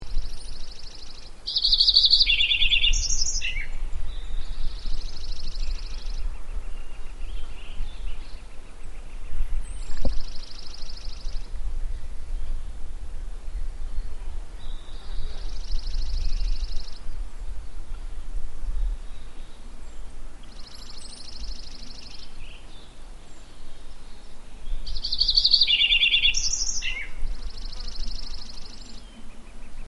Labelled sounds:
Lincoln's Sparrow (Melospiza lincolnii)
- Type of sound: song
- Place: Carman Valley, Sierra County, California, United States
- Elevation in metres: 1500
- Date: 2012-06-19 08:42
- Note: Bouncing around a number of area Jeffrey pines in its territory, singing from mid-levels